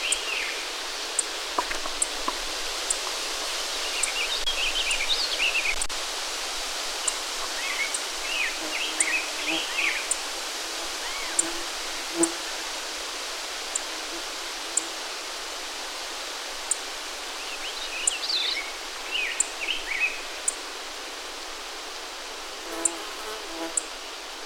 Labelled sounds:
Rose-breasted Grosbeak (Pheucticus ludovicianus)
- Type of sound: Recorded on a Marantz PMD661 recorder using a Sennheiser ME66 microphone. playback-used:no